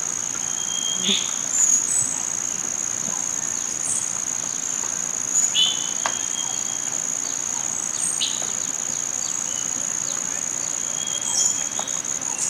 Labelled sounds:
Makira Thrush (Zoothera margaretae)
- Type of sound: song